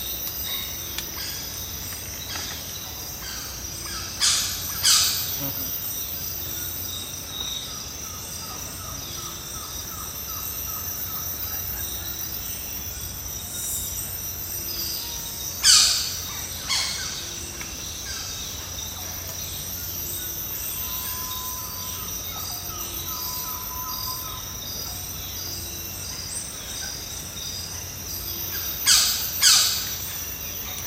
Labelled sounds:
Black-necked Red Cotinga (Phoenicircus nigricollis)
- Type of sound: call
- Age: adult
- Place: Brisas de Pamplonita, Piamonte, Cauca, Colombia
- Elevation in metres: 281
- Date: 2022-02-06 06:30
- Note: Por lo menos 3 individuos, muy activos vocalmente desde las 6 hasta las 8 horas, continúan vocalizando hasta las 13 horas con menor frecuencia a medida que pasa el tiempo